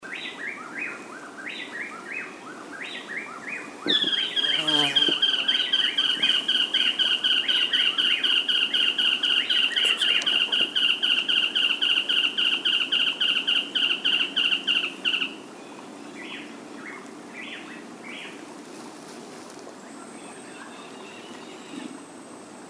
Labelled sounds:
Chusquea Tapaculo (Scytalopus parkeri)
- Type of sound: song
- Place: Reserva Tapichalaca, Valladolid, Zamora-Chinchipe, Ecuador
- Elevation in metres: 2500
- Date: 2014-12-18 08:30